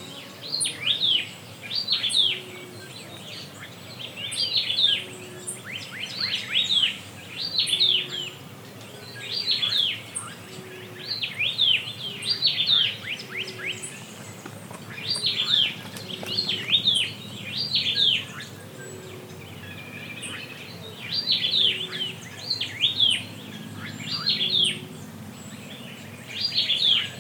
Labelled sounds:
Puerto Rican Vireo (Vireo latimeri)
- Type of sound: song